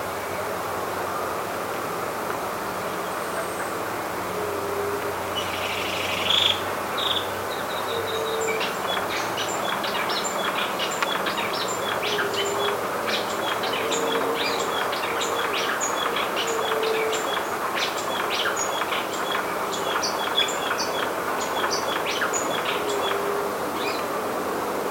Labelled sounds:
Curve-winged Sabrewing (Pampa curvipennis)
- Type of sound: song